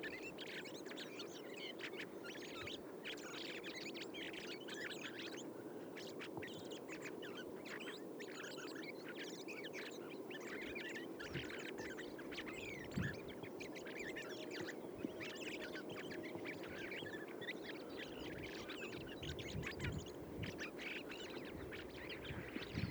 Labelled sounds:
Fieldfare (Turdus pilaris)